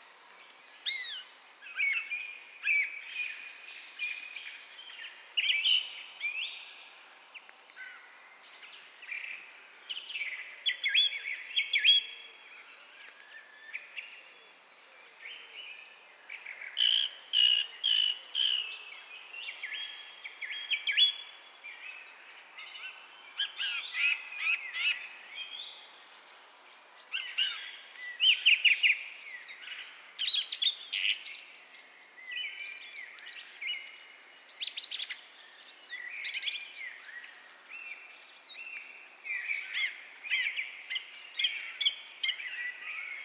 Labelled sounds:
Song Thrush (Turdus philomelos)
- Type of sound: song